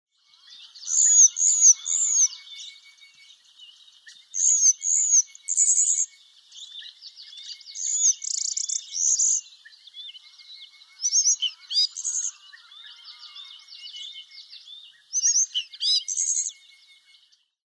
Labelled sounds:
Fiscal Flycatcher (Melaenornis silens)
- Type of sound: song
- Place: Ladysmith area, Kwazulu-Natal, South Africa
- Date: 2014-10-27 06:00